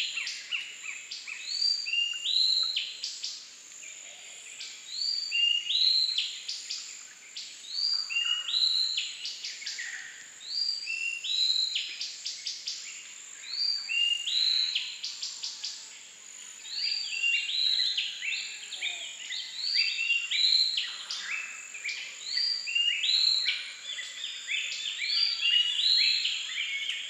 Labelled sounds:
Yellow-breasted Boatbill (Machaerirhynchus flaviventer)
- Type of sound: song